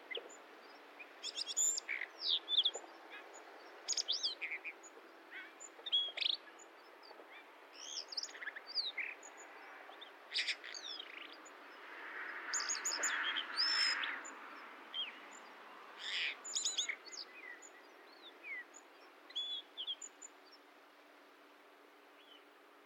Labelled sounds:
Blue Rock Thrush (Monticola solitarius)
- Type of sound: song
- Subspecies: philippensis
- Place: Buan, Jeollabuk-do, South Korea
- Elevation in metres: 0
- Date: 2017-04-07 06:30
- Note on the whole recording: Singing from large boulders with scrub cover at top of beach